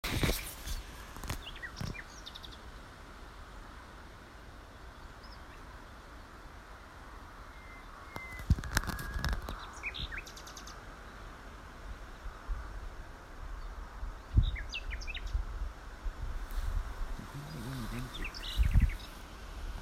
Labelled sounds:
Common Nightingale (Luscinia megarhynchos)
- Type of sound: song
- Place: Mellby, Öland, Sweden
- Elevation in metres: 1
- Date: 2018-06-19 17:00